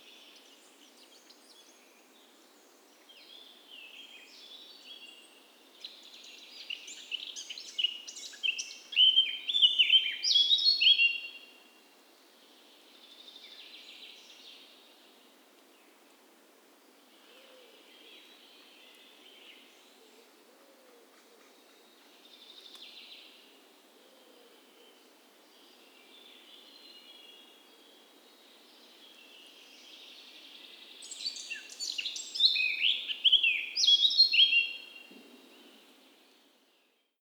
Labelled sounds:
Eurasian Blackcap (Sylvia atricapilla)